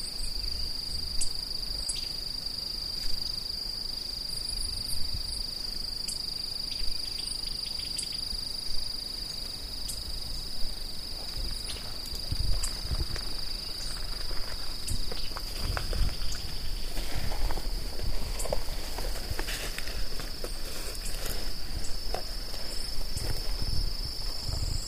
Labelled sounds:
Rusty-browed Warbling Finch (Microspingus erythrophrys)